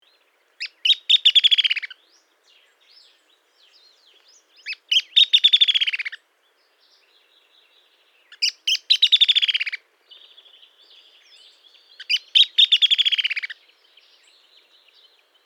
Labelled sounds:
Creamy-crested Spinetail (Cranioleuca albicapilla)
- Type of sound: song
- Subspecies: albicapilla
- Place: Chucho Acha, Peru
- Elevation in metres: 2800
- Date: 2009-11-26 06:00